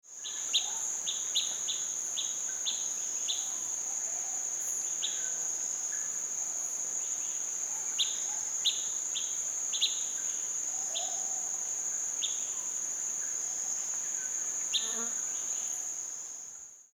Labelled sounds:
White-throated Pewee (Contopus albogularis)
- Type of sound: call
- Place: Mont Itoupé, French Guiana
- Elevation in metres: 700
- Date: 2010-10-03